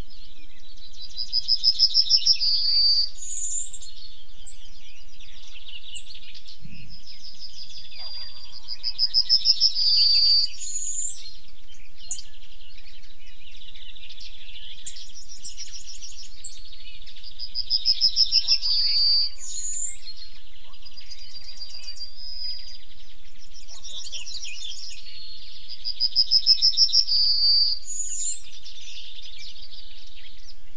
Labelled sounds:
Yellowhammer (Emberiza citrinella)
- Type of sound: song